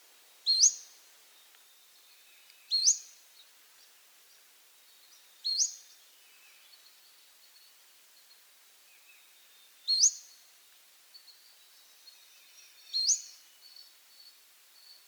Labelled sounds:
Pacific-slope Flycatcher (Empidonax difficilis)
- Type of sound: male position note